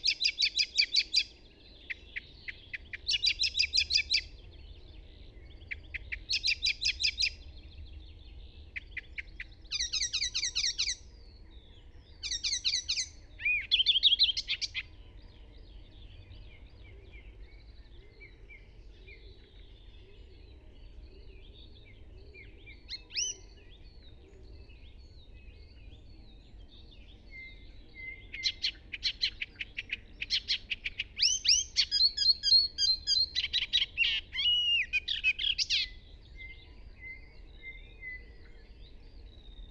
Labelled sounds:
Icterine Warbler (Hippolais icterina)